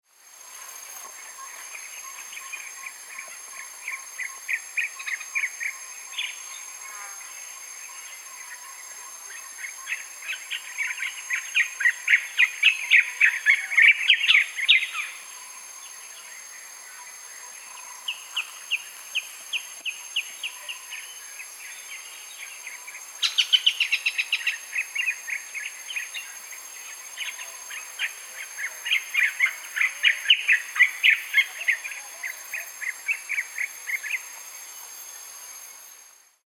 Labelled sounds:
Yellow-whiskered Greenbul (Eurillas latirostris)
- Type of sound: call, song
- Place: Ruhija, Bwindi Impenetrable Forest, Kisoro, Western Region, Uganda
- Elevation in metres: 2400
- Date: 2015-02-26 14:52